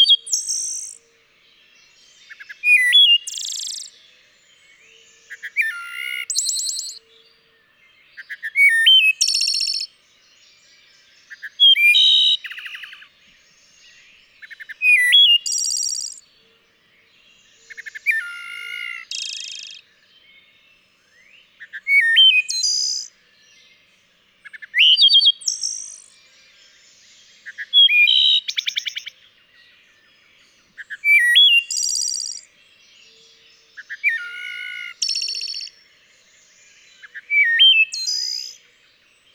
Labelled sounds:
Wood Thrush (Hylocichla mustelina)
- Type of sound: dawn song